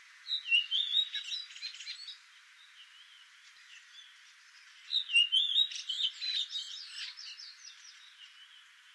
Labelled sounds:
Redwing (Turdus iliacus)
- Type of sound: dialect, song
- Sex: male
- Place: Rundhaug, Målselv, Troms, Norway
- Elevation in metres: 40
- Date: 2014-05-30 06:00